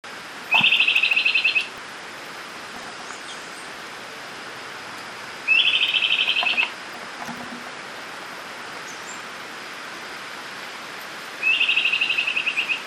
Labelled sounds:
Bran-colored Flycatcher (Myiophobus fasciatus)
- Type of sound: song
- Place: Tabapuã, Cocalzinho de Goiás, Goiás, Brazil
- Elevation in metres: 1100
- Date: 2018-01-18 09:42